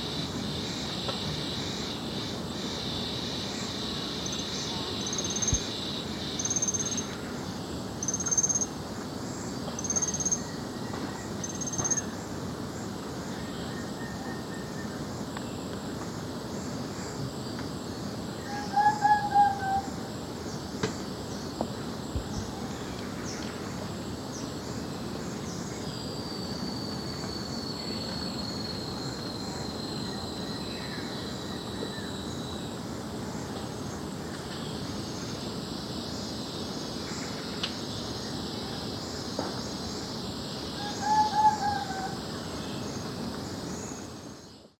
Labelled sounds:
Thrush-like Antpitta (Myrmothera campanisona)
- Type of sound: song